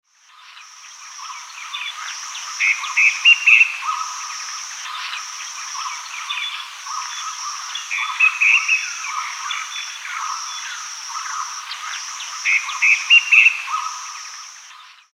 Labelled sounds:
Flavescent Bulbul (Pycnonotus flavescens)
- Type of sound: call
- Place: Umphang, Thailand
- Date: 1997-02-17